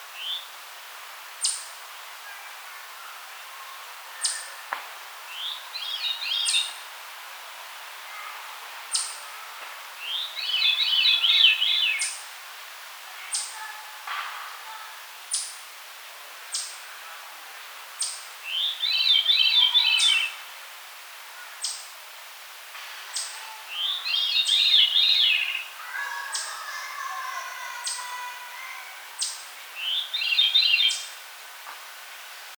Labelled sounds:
Veery (Catharus fuscescens)
- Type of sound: song